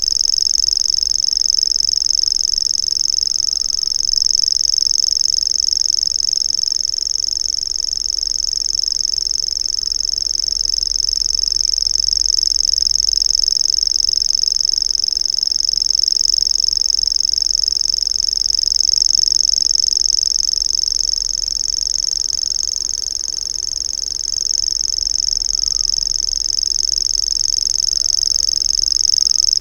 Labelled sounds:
Common Grasshopper Warbler (Locustella naevia)
- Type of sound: song